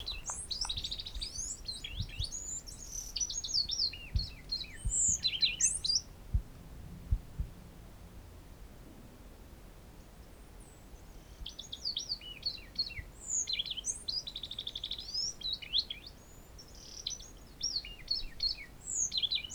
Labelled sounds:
Yellow-breasted Brushfinch (Atlapetes latinuchus)
- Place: Serrania de Las Baldias, San Felix, Antioquia, Colombia
- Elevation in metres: 3100
- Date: 2023-12-21 11:00